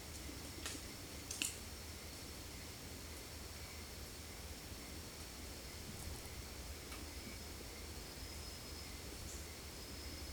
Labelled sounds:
Black-banded Owl (Strix huhula)